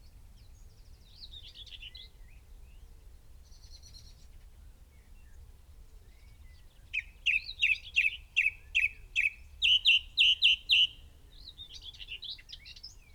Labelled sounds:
Song Thrush (Turdus philomelos)
- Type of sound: song